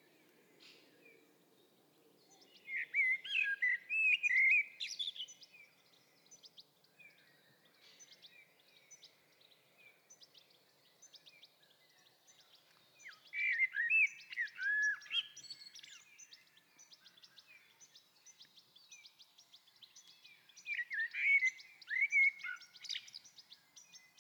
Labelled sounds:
Common Blackbird (Turdus merula)
- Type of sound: song